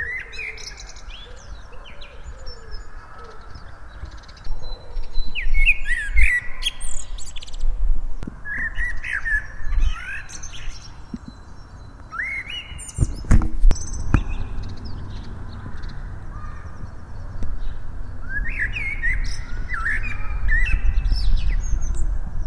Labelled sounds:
Common Blackbird (Turdus merula)
- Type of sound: song